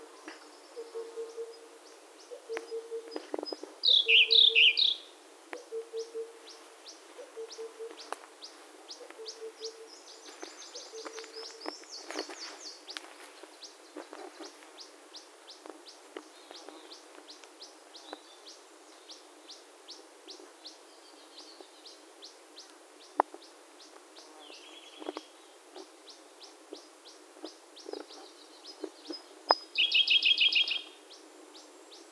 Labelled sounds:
Siberian Blue Robin (Larvivora cyane)
- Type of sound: song
- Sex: male
- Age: adult
- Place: Da'anshan, Beijing, Beijing Shi, China
- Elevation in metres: 650
- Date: 2023-06-01 10:02